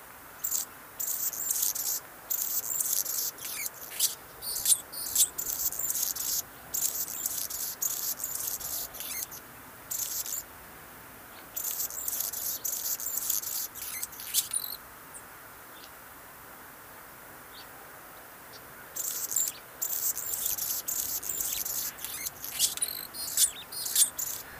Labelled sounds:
Anna's Hummingbird (Calypte anna)
- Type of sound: song